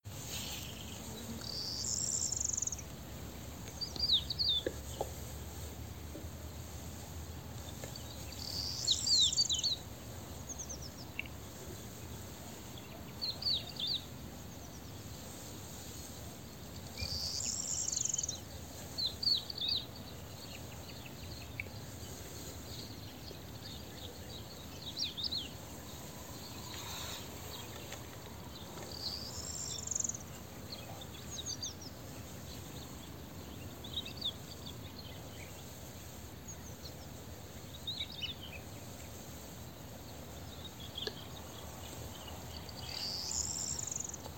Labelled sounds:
Corn Bunting (Emberiza calandra)
- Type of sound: song
- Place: Cuenca Alta del Manzanares (near Colmenar Viejo), Madrid, Comunidad de Madrid, Spain
- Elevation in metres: 1000
- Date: 2020-05-04 8:57
- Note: Grabado en amplias praderas de pasto. Grabación amplificada